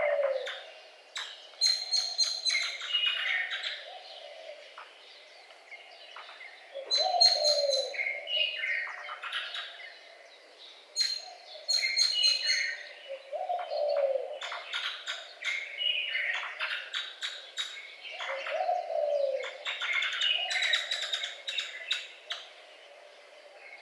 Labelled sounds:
Chinese Blackbird (Turdus mandarinus)
- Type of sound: call